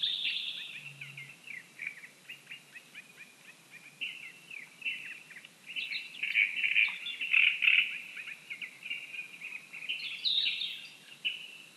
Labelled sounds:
Water Rail (Rallus aquaticus)
- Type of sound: song